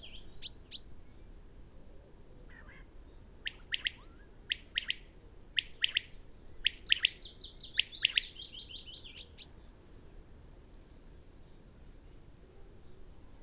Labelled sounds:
Common Quail (Coturnix coturnix)
- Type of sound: call
- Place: Ryedale District (near Helperthorpe), North Yorkshire, England, United Kingdom
- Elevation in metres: 80
- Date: 2014-05-02 07:00